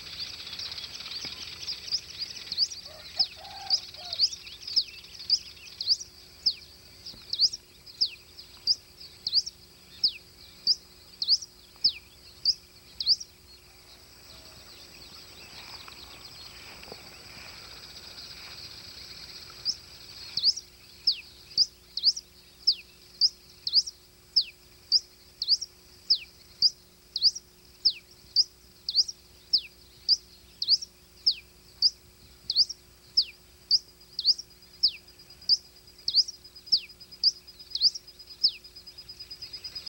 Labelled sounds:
Black-and-rufous Warbling Finch (Poospiza nigrorufa)
- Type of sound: song